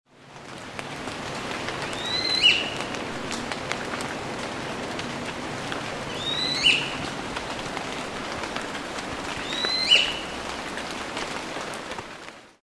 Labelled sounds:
Strong-billed Woodcreeper (Xiphocolaptes promeropirhynchus)
- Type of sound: call
- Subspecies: promeropirhynchus
- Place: Napo: upper Cordillera de los Huacamayos, Ecuador
- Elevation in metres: 2150